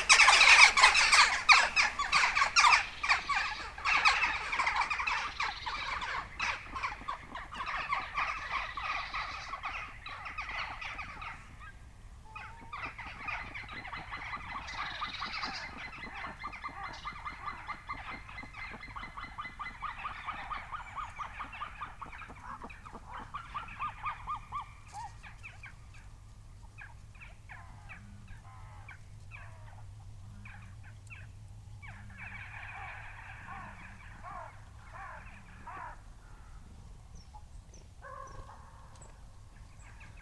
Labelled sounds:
Western Jackdaw (Coloeus monedula)
- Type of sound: call